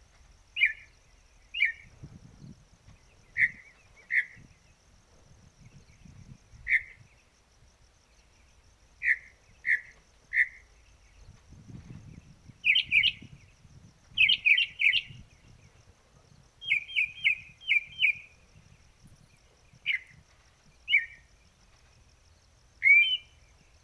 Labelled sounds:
Northern Mockingbird (Mimus polyglottos)
- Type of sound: song